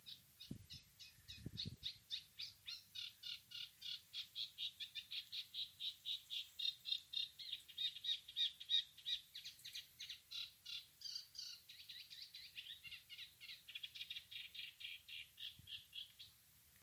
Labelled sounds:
Eurasian Reed Warbler (Acrocephalus scirpaceus)
- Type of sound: song
- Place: Cacia, Aveiro, Aveiro, Portugal
- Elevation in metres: 0
- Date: 2019-06-12 10:00